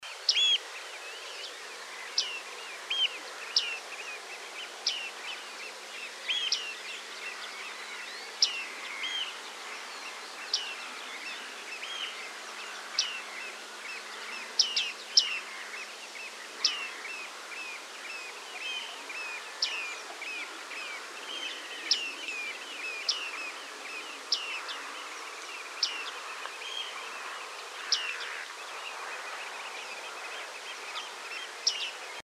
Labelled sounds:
Bearded Reedling (Panurus biarmicus)
- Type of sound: call
- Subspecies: biarmicus
- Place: East Bank, Cley NNT Reserve, North Norfolk District, Norfolk, England, United Kingdom
- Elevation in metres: 0
- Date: 2021-07-11 06:32